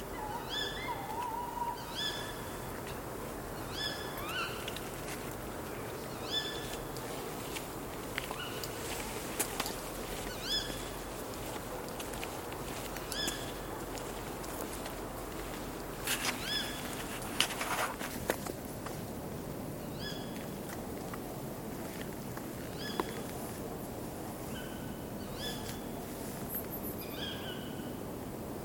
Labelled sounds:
Tawny Owl (Strix aluco)
- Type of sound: call, flight call, song
- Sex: female, male
- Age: juvenile
- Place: Kraków, Kraków, małopolskie, Poland
- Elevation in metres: 40
- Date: 2015-04-19 23:00
- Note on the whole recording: Recording non-changed. Family, minimum 2 juveniles, only female was seen